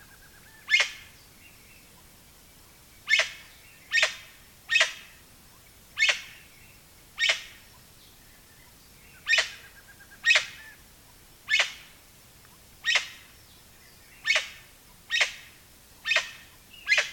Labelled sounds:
Colombian Chachalaca (Ortalis columbiana)
- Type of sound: call